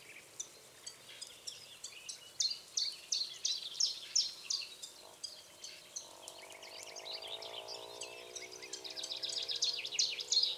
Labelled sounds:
Common Chiffchaff (Phylloscopus collybita)
- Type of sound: song